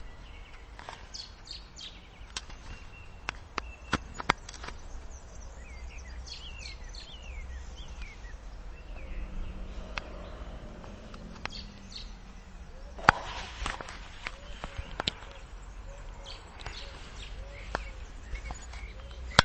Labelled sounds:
Common Blackbird (Turdus merula)
- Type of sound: begging call, hatchling or nestling
- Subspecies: merula
- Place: Gmina Kęty (near Kęty), Powiat oświęcimski, Małopolskie, Poland
- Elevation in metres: 280
- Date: 2021-05-14 18:30